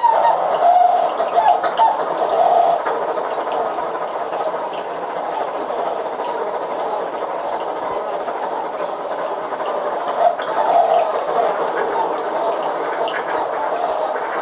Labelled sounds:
Broad-billed Prion (Pachyptila vittata)
- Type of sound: call, song
- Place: Prion Cave, Gough Island, United Kingdom
- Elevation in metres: 30
- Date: 2016-08-26 14:30